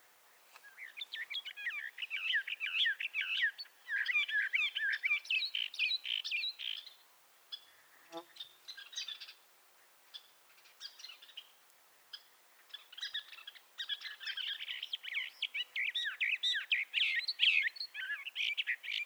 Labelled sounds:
Bendire's Thrasher (Toxostoma bendirei)
- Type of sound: song